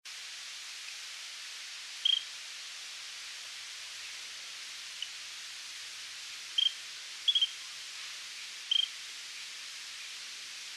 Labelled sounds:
Hangnest Tody-Tyrant (Hemitriccus nidipendulus)
- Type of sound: call, song, subsong
- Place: Serra da Cantareira, Mairiporã, São Paulo, Brazil
- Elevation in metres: 950
- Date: 1999-10-10 9:40
- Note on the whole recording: DCB 288-3